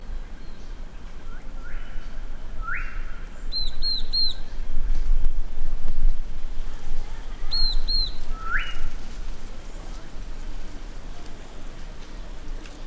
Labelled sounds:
Tumbes Pewee (Contopus punensis)
- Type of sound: call, song
- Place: Reserva Jorupe (general reference point-Lodge & Reserve), Ecuador
- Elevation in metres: 500
- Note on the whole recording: Tumbes Pewee the ssp punensis from Jorupe reserve, Ecuador, vocalizing in the evening